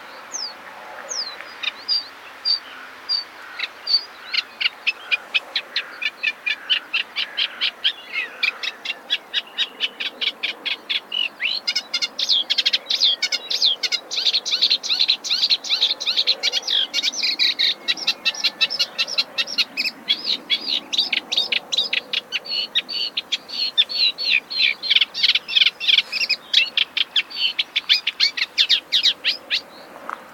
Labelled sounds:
Eurasian Reed Warbler (Acrocephalus scirpaceus)
- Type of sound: song
- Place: Neeracherried ZH, Switzerland
- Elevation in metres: 409
- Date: 2011-05-07 07:00